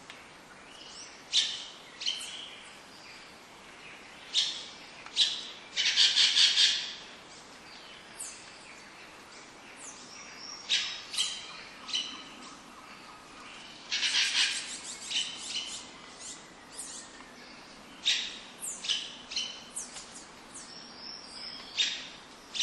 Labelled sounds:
Scaly-headed Parrot (Pionus maximiliani)